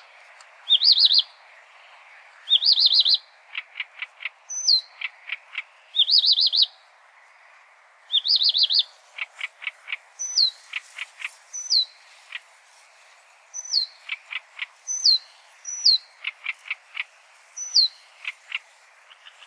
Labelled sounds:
Blyth's Reed Warbler (Acrocephalus dumetorum)
- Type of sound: song